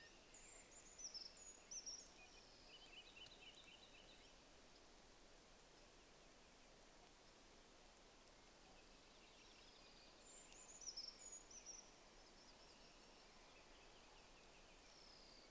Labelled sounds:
Brown Creeper (Certhia americana)
- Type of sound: song
- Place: Carcross, Yukon, Canada
- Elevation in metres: 700
- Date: 2021-05-25 08:45